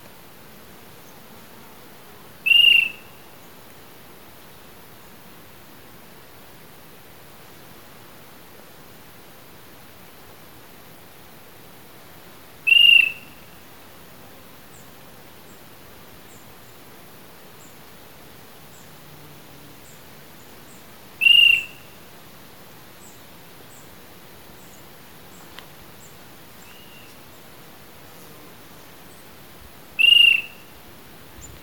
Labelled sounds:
Perija Antpitta (Grallaria saltuensis)
- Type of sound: call
- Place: Cesar, Manaure, Serranía del Perijá, arriba de El Cinco, Colombia
- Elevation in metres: 2800
- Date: 2019-12-07 10:00